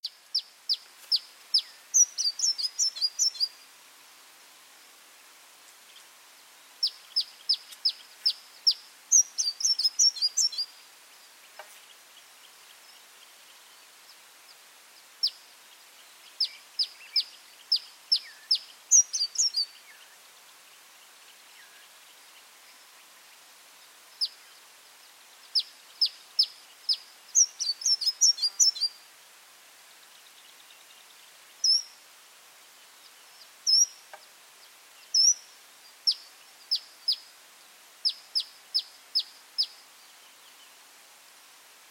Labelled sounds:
Malachite Sunbird (Nectarinia famosa)
- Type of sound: song
- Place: Grahamstown, Western District, Eastern Cape, South Africa
- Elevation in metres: 500
- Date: 2015-09-25 12:00